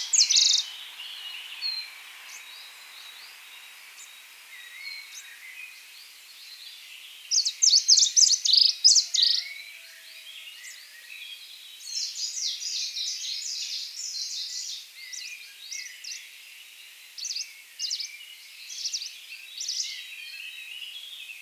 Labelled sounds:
Green Warbler (Phylloscopus nitidus)